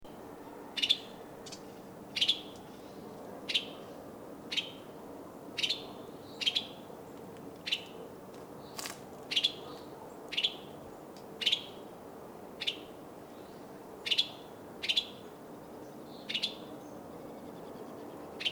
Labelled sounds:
Western Tanager (Piranga ludoviciana)
- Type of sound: call
- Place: Tepoztlán, Tepoztlán, Morelos, Mexico
- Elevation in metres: 1900
- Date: 2014-02-14 17:30